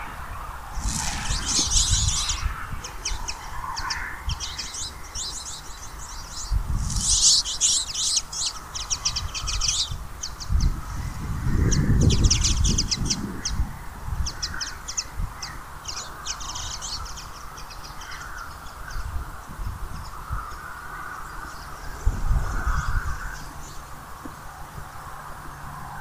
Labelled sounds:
Twite (Linaria flavirostris)
- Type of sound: call
- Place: Gmina Goniądz, Powiat moniecki, Podlaskie, Poland
- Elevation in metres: 110
- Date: 2022-11-06 9:00